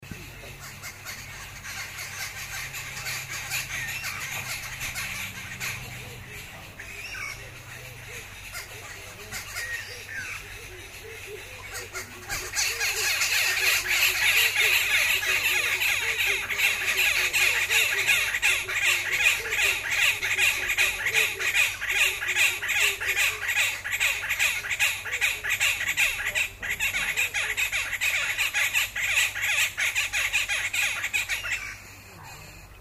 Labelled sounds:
Hartlaub's Babbler (Turdoides hartlaubii)
- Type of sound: call
- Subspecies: griseosquamata
- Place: Moremi Wildlife Reserve, Okavango Delta, Botswana
- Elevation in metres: 1000
- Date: 2011-03-16 12:15